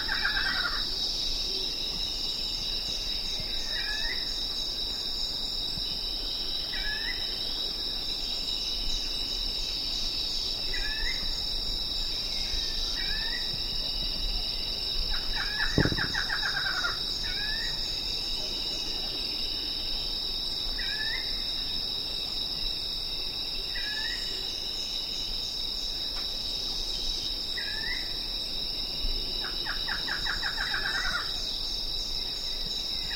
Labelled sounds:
Ruddy Foliage-gleaner (Clibanornis rubiginosus)
- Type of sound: song